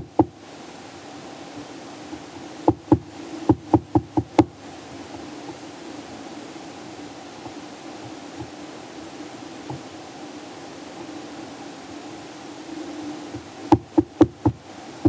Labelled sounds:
Black Woodpecker (Dryocopus martius)
- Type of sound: drumming